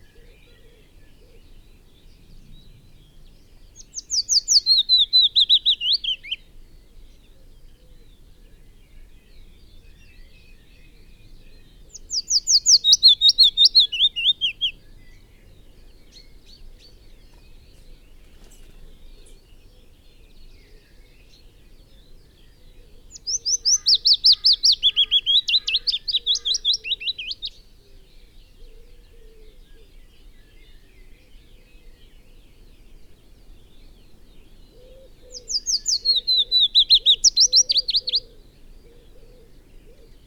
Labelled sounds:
Willow Warbler (Phylloscopus trochilus)
- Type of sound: song